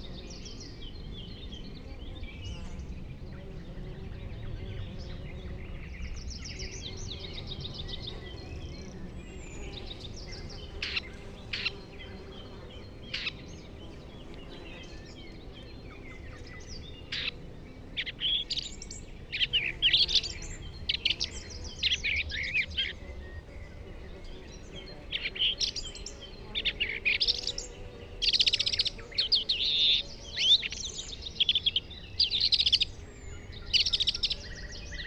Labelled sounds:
Red-backed Shrike (Lanius collurio)
- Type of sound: song